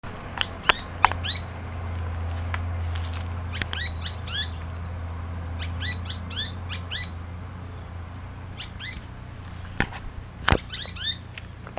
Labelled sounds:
Azara's Spinetail (Synallaxis azarae)
- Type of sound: call
- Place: El 18, Valle del Caucae, Colombia
- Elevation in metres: 2000
- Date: 2014-02-22 12:00